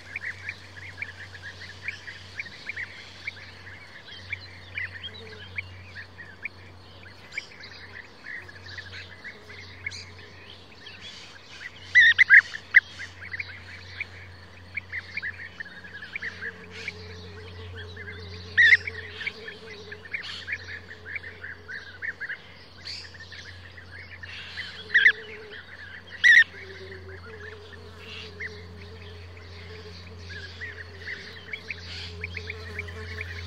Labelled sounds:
European Bee-eater (Merops apiaster)
- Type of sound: call